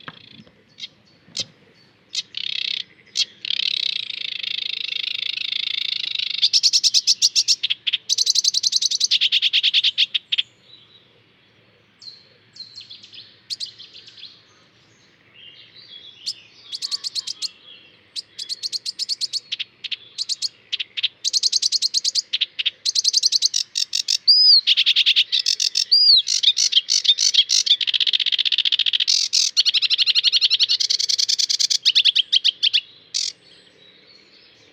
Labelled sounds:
Sedge Warbler (Acrocephalus schoenobaenus)
- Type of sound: song
- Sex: male
- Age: adult
- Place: Arrondissement d’Ath (near Bernissart), Hainaut, Wallonia, Belgium
- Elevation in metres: 10
- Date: 2023-05-14 09:00